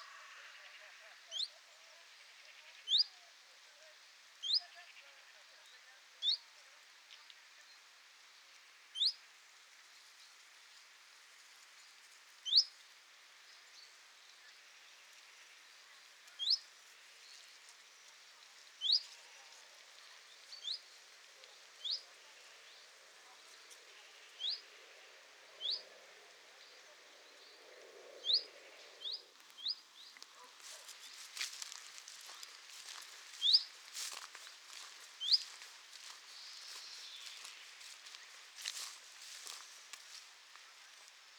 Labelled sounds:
Common Chiffchaff (Phylloscopus collybita)
- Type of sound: call